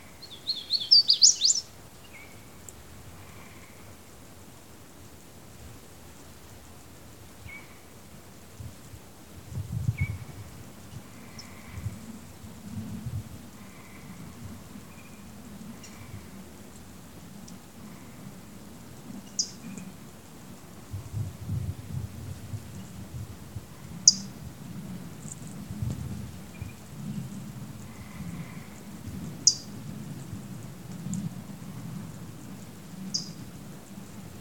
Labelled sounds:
Hooded Warbler (Setophaga citrina)
- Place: Milton, Regional Municipality of Halton, Ontario, Canada
- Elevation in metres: 300
- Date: 2022-05-11 13:30
- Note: Plz help ID. I am going to guess its a Redstart in the beginning (but could be wrong). There are 2 more birds later in the recording. No idea what are those